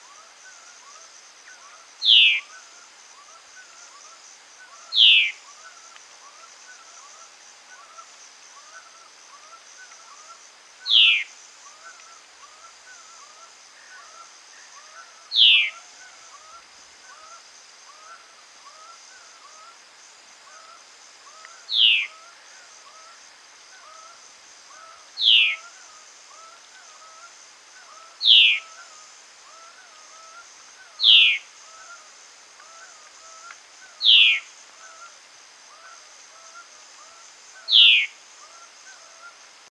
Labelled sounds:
White-rumped Monjita (Xolmis velatus)
- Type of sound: dawn song